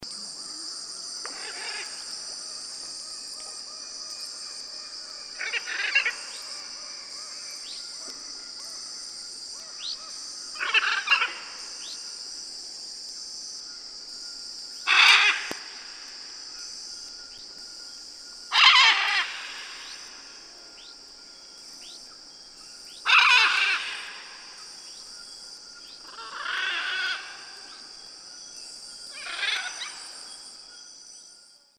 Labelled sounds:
Blue-and-yellow Macaw (Ara ararauna)
- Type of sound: flight call
- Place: Anavilhanas Archipelago, Brazil
- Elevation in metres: 90
- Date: 2001-07-02
- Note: Flooded igapó forest. Fly over by pair